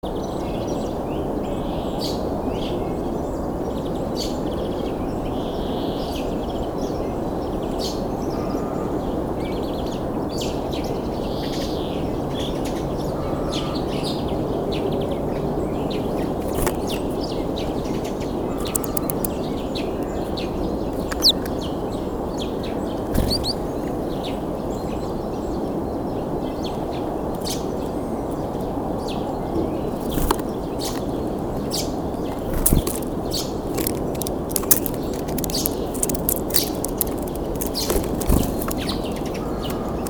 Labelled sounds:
Eurasian Tree Sparrow (Passer montanus)
- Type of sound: call, song
- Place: Cheboksary, gorod Cheboksary, Chuvashskaya Respublika, Russian Federation
- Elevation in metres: 70
- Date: 2014-02-26 09:00